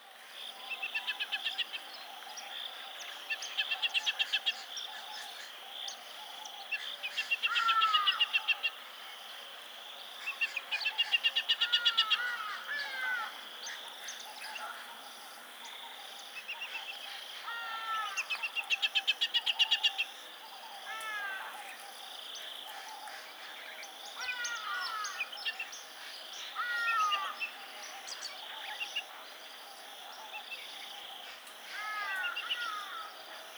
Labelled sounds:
African Finfoot (Podica senegalensis)
- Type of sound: call
- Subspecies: senegalensis
- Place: Wassadou, Tambacounda, Senegal
- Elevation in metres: 10
- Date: 2018-12-23 06:50
- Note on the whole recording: Ad. calling regularly as it was swimming close to the river bank, possibly another bird (or chicks?) present nearby, at dawn